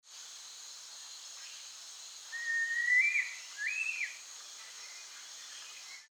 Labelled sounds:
Green-backed Woodpecker (Campethera cailliautii)
- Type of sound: call
- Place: Kirimia, Semuliki National Park, Bundibugyo, Western Region, Uganda
- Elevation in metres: 700
- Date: 2015-03-09 08:39